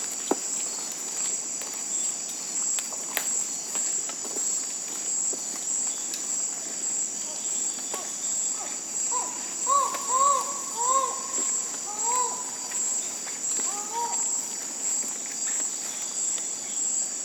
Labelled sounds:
Collared Forest Falcon (Micrastur semitorquatus)
- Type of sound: song